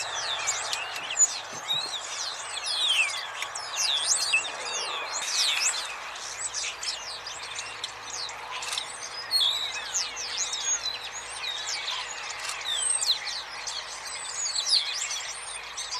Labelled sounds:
Spotless Starling (Sturnus unicolor)
- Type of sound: song